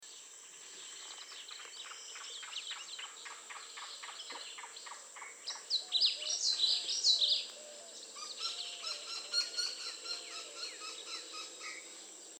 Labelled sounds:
Yellow-billed Cuckoo (Coccyzus americanus)
- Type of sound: call
- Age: adult
- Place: San Bernardino National Wildlife Refuge, Cochise County, Arizona, United States
- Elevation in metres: 1100
- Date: 2022-08-05 07:28
- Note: not seen; one call from a small grove of cottonwood trees